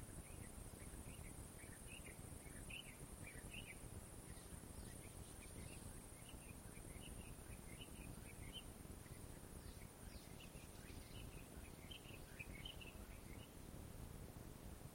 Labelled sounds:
White-browed Robin-Chat (Cossypha heuglini)
- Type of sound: song